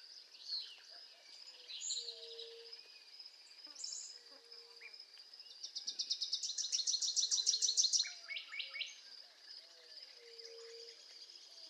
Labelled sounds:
Rufous-capped Warbler (Basileuterus rufifrons)
- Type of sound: song